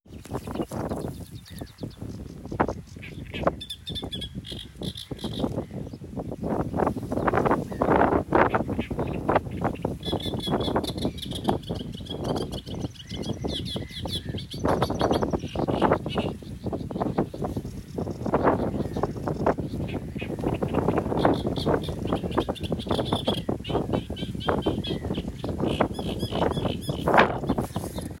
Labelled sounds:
Great Reed Warbler (Acrocephalus arundinaceus)
- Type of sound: song
- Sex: male
- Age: adult
- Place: Snettisham Coastal Path, West Norfolk District, Norfolk, England, United Kingdom
- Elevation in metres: 0
- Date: 2022-05-21 08:30
- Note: Edited in Audacity. Trimmed/high-pass-filter/normalised -3 decibels this bird, a rare bird for the UK continually sang for 1/2 hour during our vigil. it sang lower down in a small reed bed and occasionally sang from higher up the reeds affording good views. Habitat - reed bed along coastal path adjacent to marsh and scattered scrub